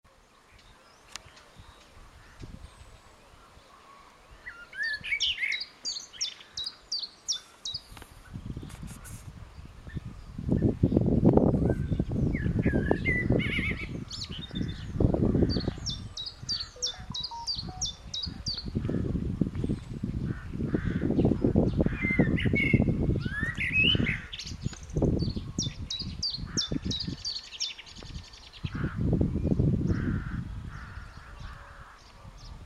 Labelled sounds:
Common Blackbird (Turdus merula)
- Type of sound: song
- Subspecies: merula
- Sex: male
- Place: Toky, Pidvolochys'kyi district, Ternopil's'ka oblast, Ukraine
- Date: 2022-04-24 14:42